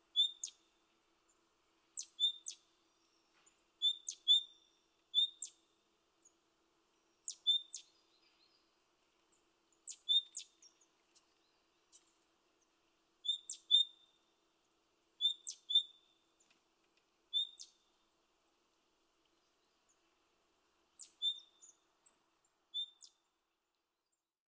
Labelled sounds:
Great Tit (Parus major)
- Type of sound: call